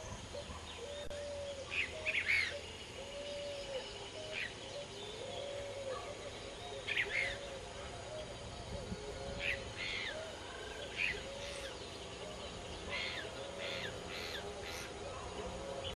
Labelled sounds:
Swainson's Flycatcher (Myiarchus swainsoni)